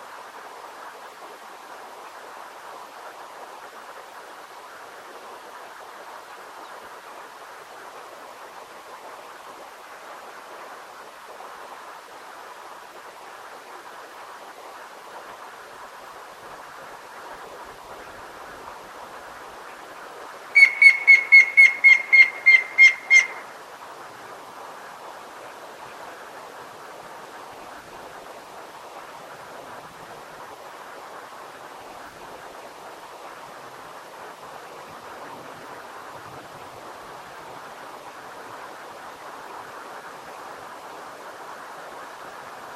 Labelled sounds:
Grey-headed Woodpecker (Picus canus)
- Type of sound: call